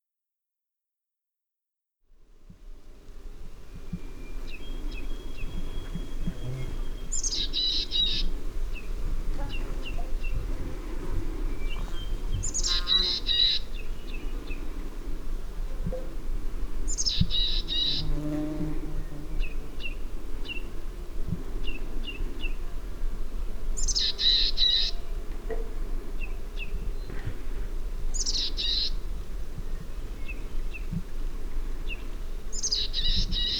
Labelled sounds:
Mountain Chickadee (Poecile gambeli)
- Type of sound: song
- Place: Fraser-Fort George G (near Bear Lake), Fraser-Fort George, British Columbia, Canada
- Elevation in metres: 700
- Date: 2017-06-18 18:30
- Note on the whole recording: Calling from a spruce tree opposite a logging cut block